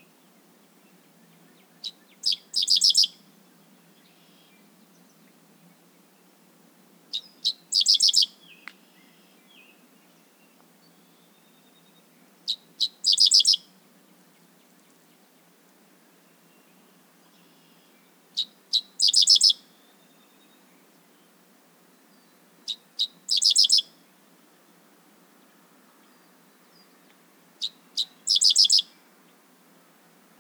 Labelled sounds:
Dickcissel (Spiza americana)
- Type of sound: song